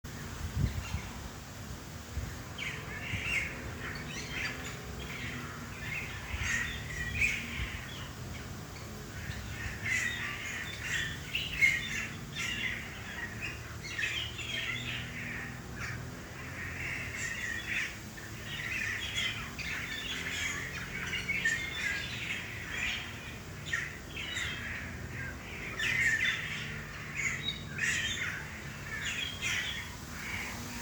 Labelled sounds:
Splendid Starling (Lamprotornis splendidus)
- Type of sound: vocalises en groupe, ronde avec notamment crinifer piscator, sex uncertai
- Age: adult
- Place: Abidjan, Abidjan, District Autonome d'Abidjan, Ivory Coast
- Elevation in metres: 50
- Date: 2020-04-10 16:00
- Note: Groupe bruyant d'une dizaine d'individus